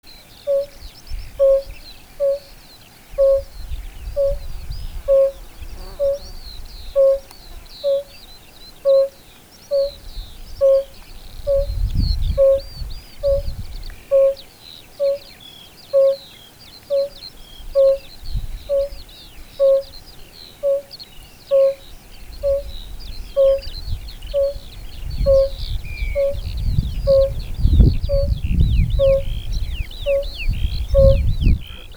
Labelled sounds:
Eurasian Skylark (Alauda arvensis)
- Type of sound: song
- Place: Ayteke Bi District, Aktobe, Kazakhstan
- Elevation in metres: 240
- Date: 2014-05-17 14:00